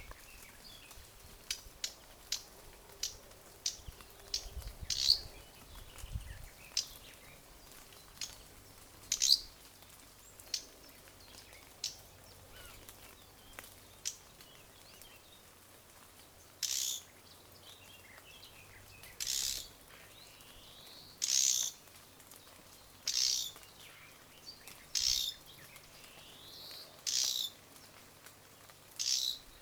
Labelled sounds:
Blyth's Reed Warbler (Acrocephalus dumetorum)
- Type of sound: alarm call